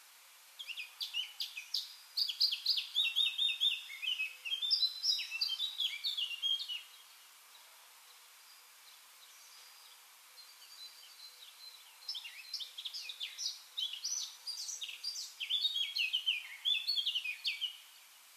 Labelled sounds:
Eurasian Blackcap (Sylvia atricapilla)
- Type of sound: song